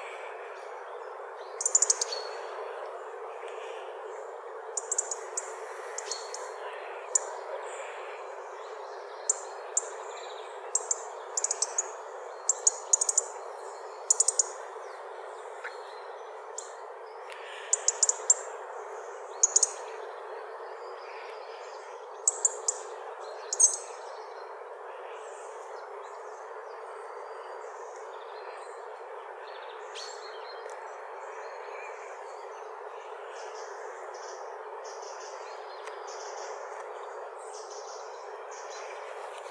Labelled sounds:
European Robin (Erithacus rubecula)
- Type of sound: call